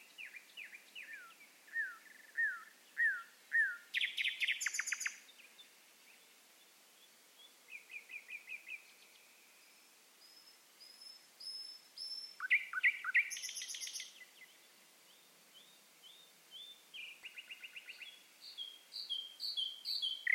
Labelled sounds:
Common Nightingale (Luscinia megarhynchos)
- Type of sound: song